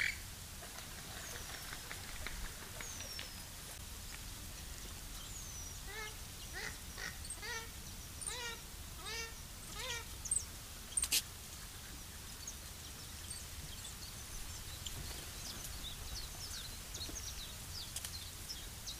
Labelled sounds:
Common Chiffchaff (Phylloscopus collybita)